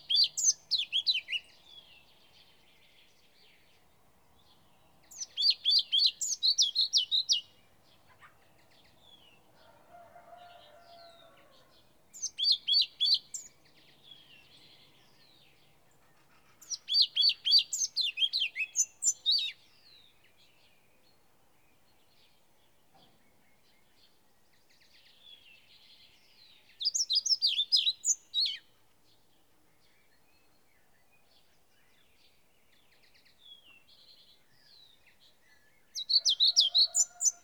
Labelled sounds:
European Pied Flycatcher (Ficedula hypoleuca)
- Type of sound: song